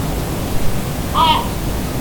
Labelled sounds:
Eurasian Bittern (Botaurus stellaris)
- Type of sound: nocturnal flight call
- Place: Amersfoort, Amersfoort, Utrecht, Netherlands
- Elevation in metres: 10
- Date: 2021-09-27 01:15
- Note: Recording in garden; nocturnal flight call